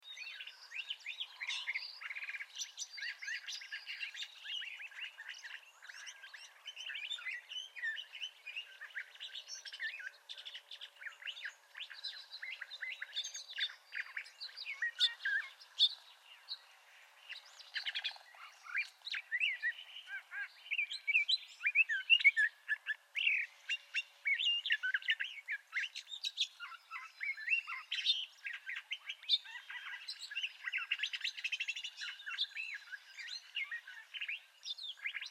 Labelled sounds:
Curve-billed Thrasher (Toxostoma curvirostre)
- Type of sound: mimicry/imitation, whisper song
- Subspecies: celsum
- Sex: male
- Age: adult
- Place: Portal, Arizona, United States
- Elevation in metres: 1400
- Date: 2020-12-11 09:17
- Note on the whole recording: bird no 1 of earlier this morning; singing a low-volume (whisper) song from inside a yucca at fairly close range, a few meters up; a couple of other individuals sang briefly off to the side; fewer background species after 2:00; many soft churrs (e.g., after 4:21); loud calling after 5:48, then even softer song